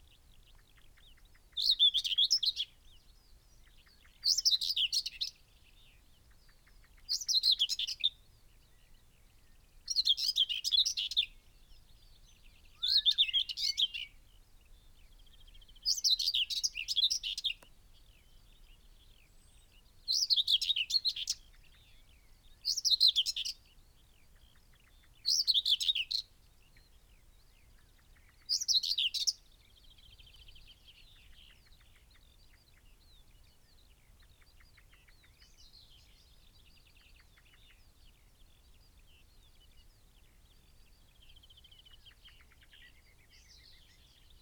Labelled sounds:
Common Whitethroat (Curruca communis)
- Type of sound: song